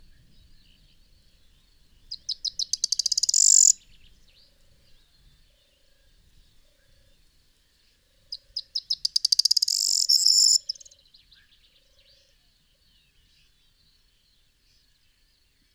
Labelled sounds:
Corn Bunting (Emberiza calandra)
- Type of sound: song
- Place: Saint-Michel-en-Brenne, Indre, Centre-Val de Loire, France
- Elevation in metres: 90
- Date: 2017-06-18 07:19